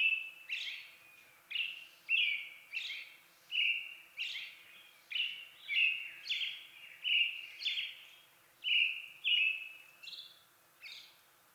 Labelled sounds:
American Robin (Turdus migratorius)